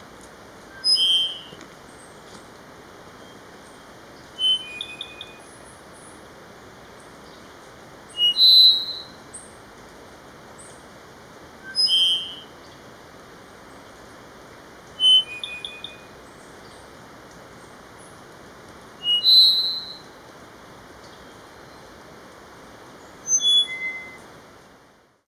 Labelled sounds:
Black-faced Solitaire (Myadestes melanops)
- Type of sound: song